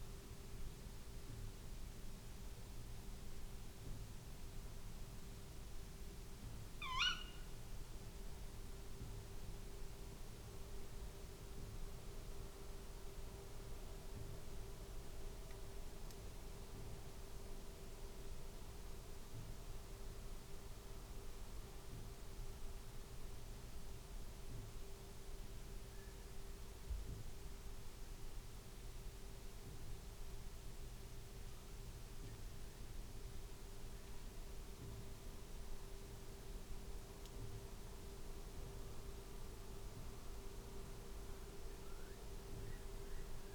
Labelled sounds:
Tawny Owl (Strix aluco)
- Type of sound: call